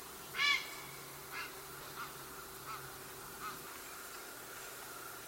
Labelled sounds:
Grey Heron (Ardea cinerea)
- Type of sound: call
- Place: Briteiros (Santo Estêvão), Guimarães, Braga, Portugal
- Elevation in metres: 130
- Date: 2022-09-24 10:19